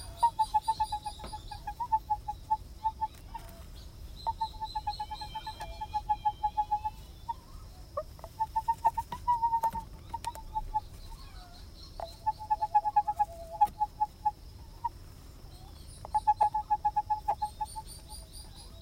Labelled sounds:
White-necked Petrel (Pterodroma cervicalis)
- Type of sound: call